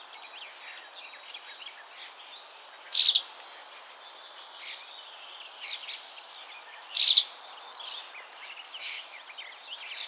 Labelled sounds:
White Wagtail (Motacilla alba)
- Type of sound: song